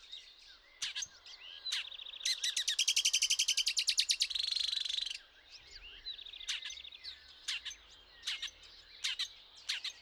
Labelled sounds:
White-throated Towhee (Melozone albicollis)
- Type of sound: song